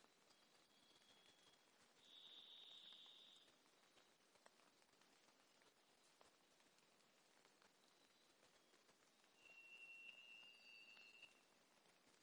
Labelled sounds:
Varied Thrush (Ixoreus naevius)
- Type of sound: song